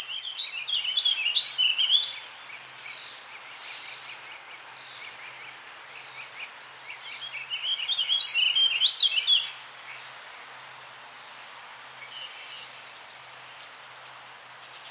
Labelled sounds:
Warbling Vireo (Vireo gilvus)
- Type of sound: song
- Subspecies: gilvus
- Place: Lamar Community College Woods, Prowers Co., Colorado, United States
- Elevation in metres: 1100
- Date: 2014-06-06 07:40